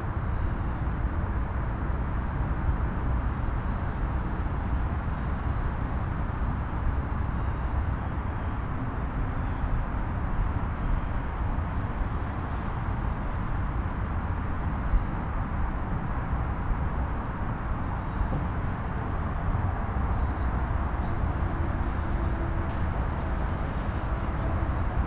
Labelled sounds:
Anaxipha exigua
- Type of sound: calling song